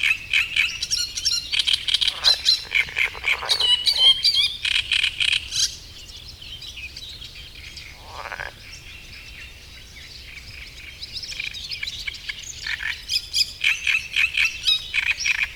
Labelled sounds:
Marsh Frog (Pelophylax ridibundus)
- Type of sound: advertisement call